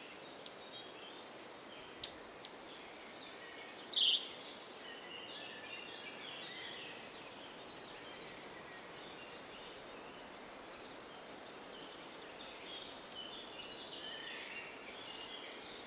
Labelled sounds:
Collared Flycatcher (Ficedula albicollis)
- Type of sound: song